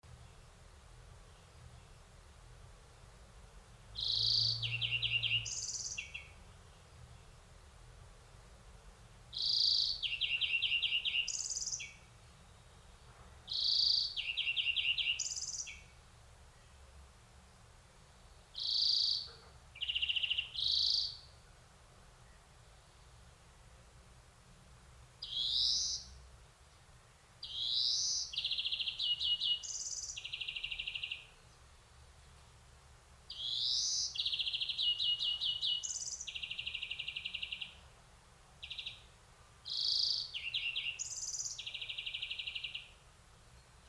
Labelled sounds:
European Greenfinch (Chloris chloris)
- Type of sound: song
- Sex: male
- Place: Córdoba, Córdoba, Andalucía, Spain
- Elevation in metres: 110
- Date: 2019-06-02
- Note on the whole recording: Cantando en la antena de mi azotea. Cerca de mi casa hay una gran zona ajardinada